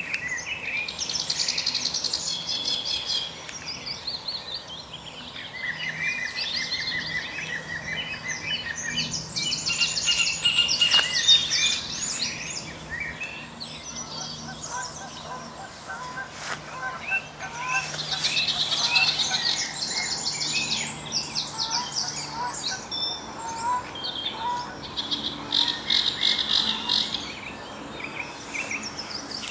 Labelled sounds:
European Green Woodpecker (Picus viridis)
- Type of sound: call